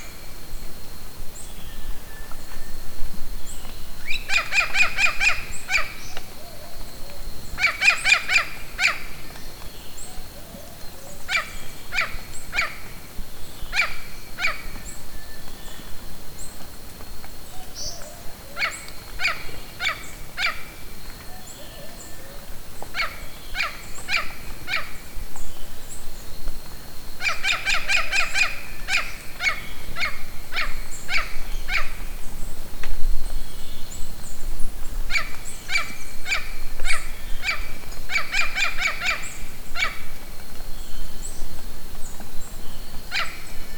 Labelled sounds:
Scaly-naped Amazon (Amazona mercenarius)
- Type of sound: call